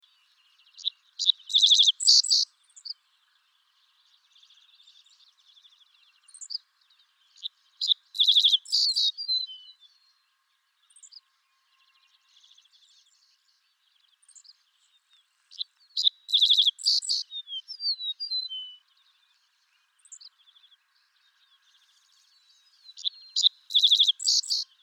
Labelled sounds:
Dickcissel (Spiza americana)
- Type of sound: song
- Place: Tallgrass Prairie National Preserve, Chase County, Kansas, United States
- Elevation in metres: 380
- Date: 2023-05-24 06:39